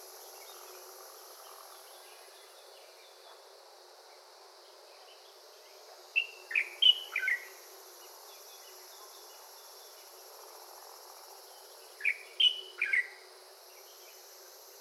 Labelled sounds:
Light-vented Bulbul (Pycnonotus sinensis)
- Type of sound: song